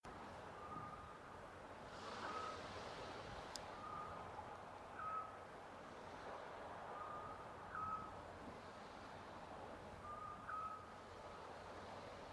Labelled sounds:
Eurasian Scops Owl (Otus scops)
- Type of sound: song
- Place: Martigues, Bouches-du-Rhône, Provence-Alpes-Côte d'Azur, France
- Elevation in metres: 0
- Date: 2015-04-09 05:30
- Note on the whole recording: noise filter, high pass filter